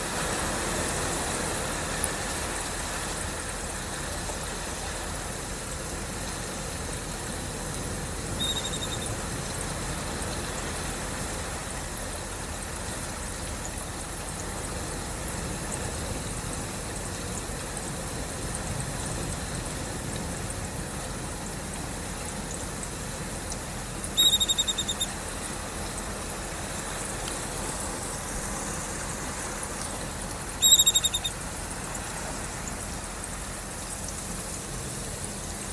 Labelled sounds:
Eurasian Whimbrel (Numenius phaeopus)
- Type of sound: begging call